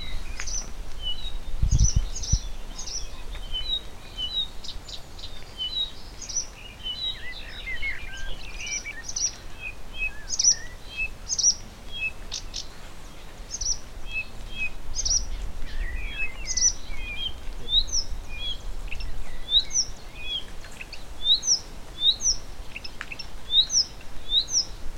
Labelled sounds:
Blyth's Reed Warbler (Acrocephalus dumetorum)
- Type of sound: song